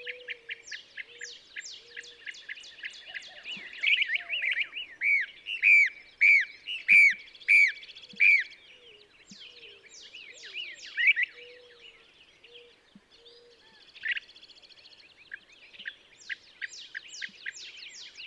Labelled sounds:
Brown-crested Flycatcher (Myiarchus tyrannulus)
- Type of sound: call